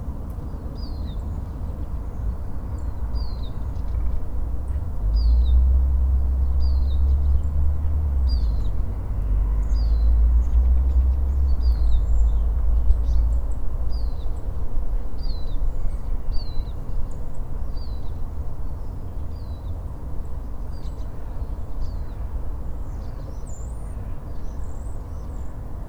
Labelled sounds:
Eurasian Siskin (Spinus spinus)
- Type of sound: call
- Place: Dziki Park Angielski na Gocławiu (near Warszawa), Warszawa, Mazowieckie, Poland
- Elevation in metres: 80
- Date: 2024-03-24 02:00
- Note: Night recording, town park